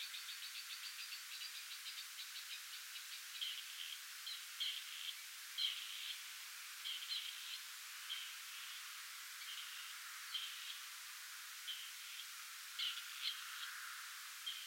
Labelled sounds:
Grey Partridge (Perdix perdix)